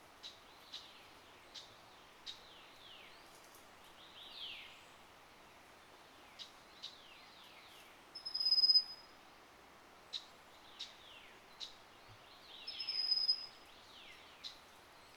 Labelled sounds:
Rufous-faced Warbler (Abroscopus albogularis)